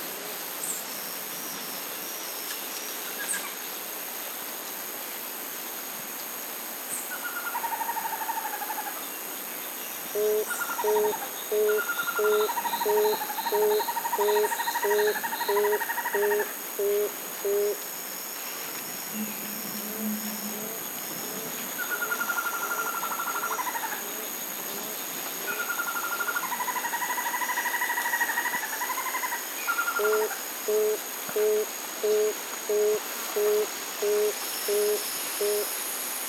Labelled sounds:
Five-colored Barbet (Capito quinticolor)
- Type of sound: song